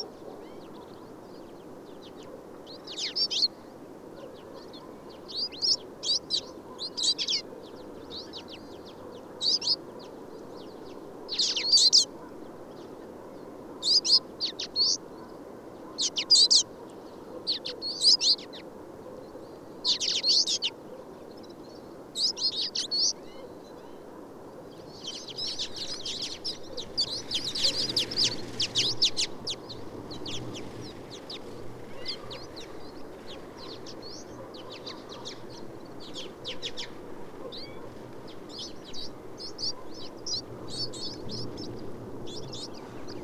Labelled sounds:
Twite (Linaria flavirostris)
- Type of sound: song